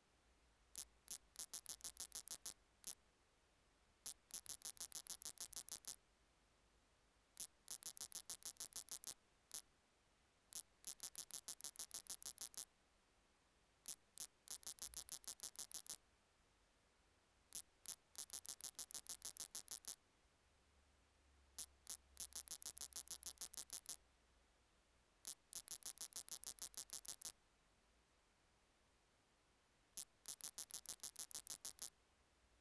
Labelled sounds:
Aegean Bright Bush-cricket (Poecilimon aegaeus)
- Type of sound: calling song